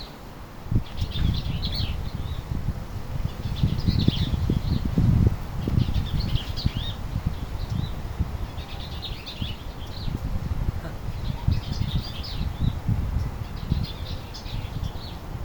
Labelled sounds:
Bell's Vireo (Vireo bellii)
- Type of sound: song
- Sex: male
- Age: adult
- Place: Hermosillo, Hermosillo Municipality, Sonora, Mexico
- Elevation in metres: 200
- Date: 2019-09-26 17:00
- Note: Macho cantando en mezquite, dentro de la Universidad de Sonora